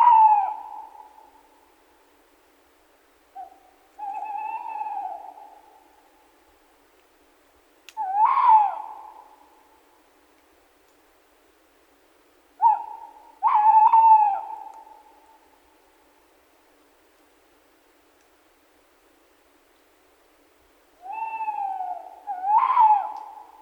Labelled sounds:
Tawny Owl (Strix aluco)